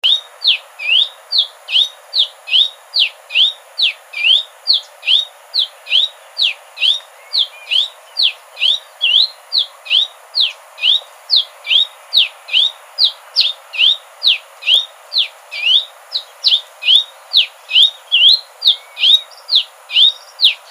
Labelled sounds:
Red-capped Cardinal (Paroaria gularis)
- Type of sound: song
- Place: Colombia, Valle del Cauca, Municipio de Andalucía, Corregimiento Campo Alegre, Finca Charco de Oro, Humedal La Bolsa
- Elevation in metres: 900
- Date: 2010-03-11 09:00